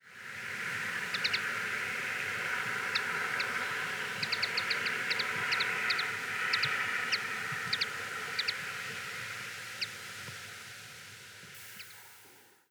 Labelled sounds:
Common Linnet (Linaria cannabina)
- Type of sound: call, flight call
- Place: Saltfjärden, Kirkkonummi, Uusimaa, Finland
- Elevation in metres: 0
- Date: 2018-04-04 07:38